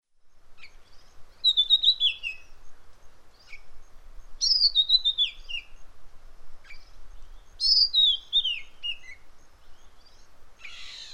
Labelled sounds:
White-browed Scrub Robin (Cercotrichas leucophrys)
- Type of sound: song
- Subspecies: leucophrys
- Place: Phophonyane Falls Ecolodge, Hhohho Region, Swaziland
- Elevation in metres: 750
- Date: 2019-06-16 15:20
- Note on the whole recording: Recorded on iPhone 8